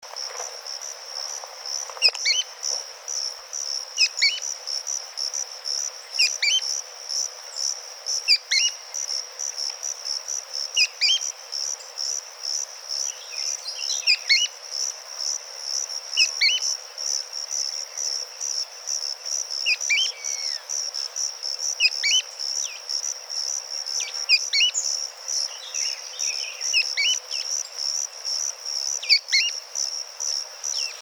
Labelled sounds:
Sooty-fronted Spinetail (Synallaxis frontalis)
- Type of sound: song
- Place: Parauapebas, Para, Brazil
- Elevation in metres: 440
- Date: 2012-02-29 11:30